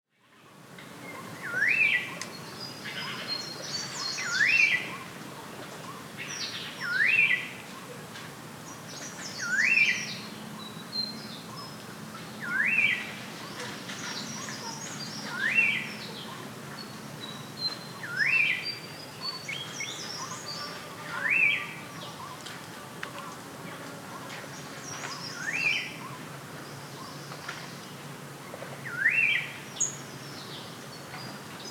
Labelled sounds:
Chestnut-crowned Laughingthrush (Trochalopteron erythrocephalum)
- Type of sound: song
- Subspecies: kali
- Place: Shivapuri National Park, Kathmandu, Bagmati Province, Nepal
- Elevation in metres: 2400
- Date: 2023-03-14 09:30